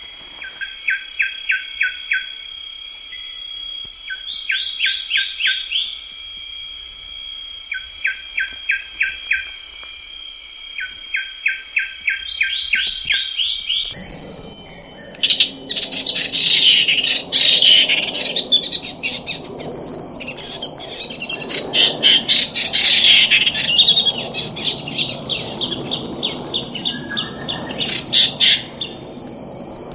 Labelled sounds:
Pin-striped Tit-Babbler (Mixornis gularis)
- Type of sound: call, song
- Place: Panti Bird Sanctuary, Johor, Malaysia
- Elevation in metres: 30
- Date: 2015-04-20 09:00